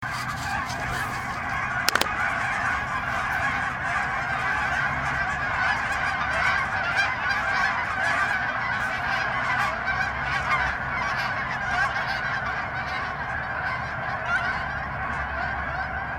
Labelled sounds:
Cackling Goose (Branta hutchinsii)
- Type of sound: flight call
- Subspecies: hutchinsii
- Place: Loveland, Larimer County, Colorado, United States
- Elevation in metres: 1500
- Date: 2016-11-25 16:15
- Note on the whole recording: Original recording of a flock of 100-150 geese flying to a nocturnal roost site on Lake Loveland after feeding on the sports fields at Loveland High School